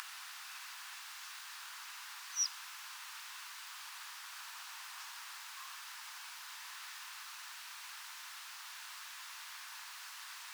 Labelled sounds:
Tree Pipit (Anthus trivialis)
- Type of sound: flight call, nocturnal flight call
- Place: Aljarafe (near Sanlúcar la Mayor), Sevilla, Andalucía, Spain
- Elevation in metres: 140
- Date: 2023-04-22 05:00